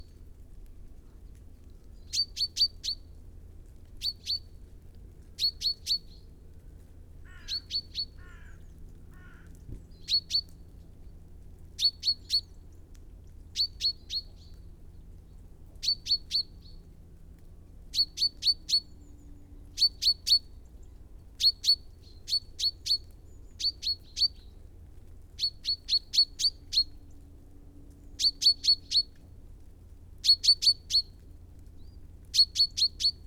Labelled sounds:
Common Chaffinch (Fringilla coelebs)
- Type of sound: call
- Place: Ryedale District (near West Heslerton), North Yorkshire, England, United Kingdom
- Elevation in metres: 170
- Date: 2017-01-18 08:59